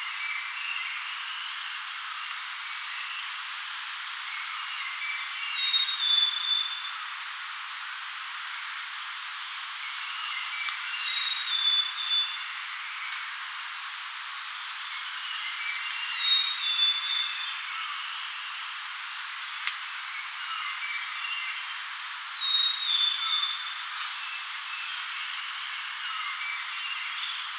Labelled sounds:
Swynnerton's Robin (Swynnertonia swynnertoni)
- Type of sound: song